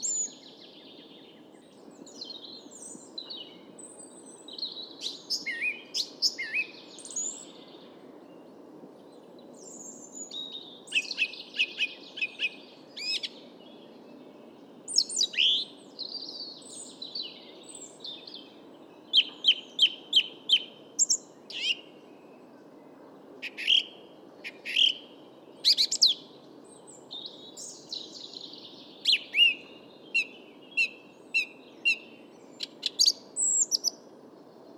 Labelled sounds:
Song Thrush (Turdus philomelos)
- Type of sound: song